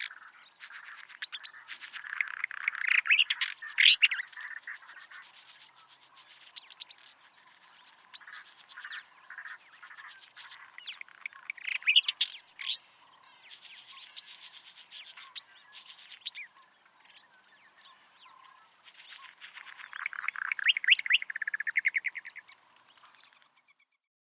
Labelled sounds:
Capped Wheatear (Oenanthe pileata)
- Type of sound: song